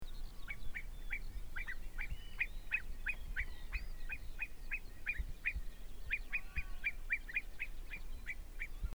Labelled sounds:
Eurasian Curlew (Numenius arquata)
- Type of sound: alarm call
- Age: adult
- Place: Walls, Shetland Islands, Scotland, United Kingdom
- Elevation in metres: 40
- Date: 2022-06-09 07:00
- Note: Alarm calls from pair in response to Hedgehog, whilst shepherding it away with their wings